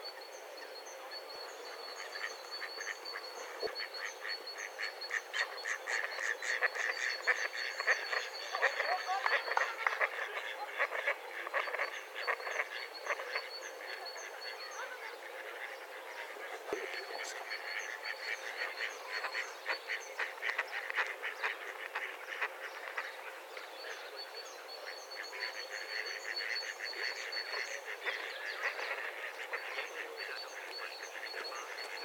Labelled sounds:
Mallard (Anas platyrhynchos)
- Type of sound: call
- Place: Arrondissement de Rennes (near Rennes), Ille-et-Vilaine, Bretagne, France
- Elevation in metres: 50
- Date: 2023-02-13 16:30
- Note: Un petit groupe